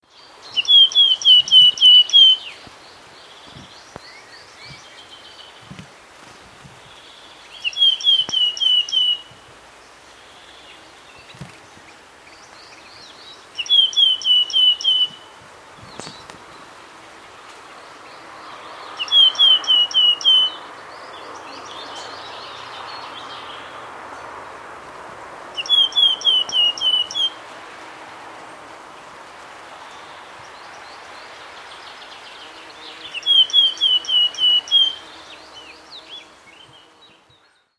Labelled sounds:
Caspian Tit (Poecile hyrcanus)
- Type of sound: song
- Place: Tuskestan Road, Iran
- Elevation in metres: 1300
- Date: 2019-04-25 14:00